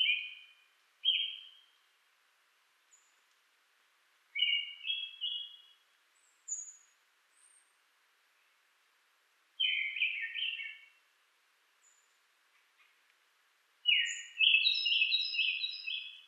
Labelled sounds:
Black Thrush (Turdus infuscatus)
- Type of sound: song